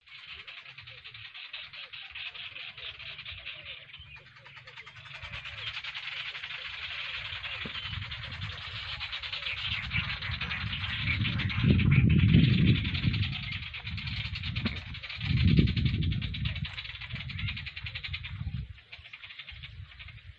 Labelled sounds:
White-headed Barbet (Lybius leucocephalus)
- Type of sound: call
- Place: Mandegee farm, oloitoktok, Kenya
- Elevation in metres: 1500
- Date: 2021-01-10 11:13